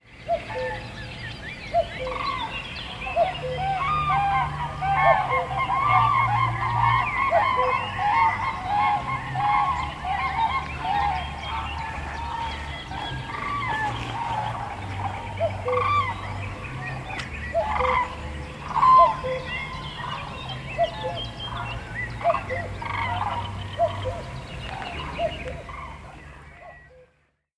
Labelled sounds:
Common Crane (Grus grus)
- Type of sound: call
- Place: Berlin, Berlin, Germany
- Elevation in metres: 70
- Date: 2015-04-01 00:00